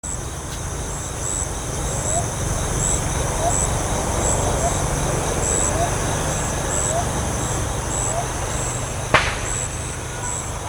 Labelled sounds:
Greater Painted-snipe (Rostratula benghalensis)
- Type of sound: song
- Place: Tambon Mae Win, Amphoe Mae Wang, Chang Wat Chiang Mai, Thailand
- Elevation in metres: 480
- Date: 2018-11-18 18:00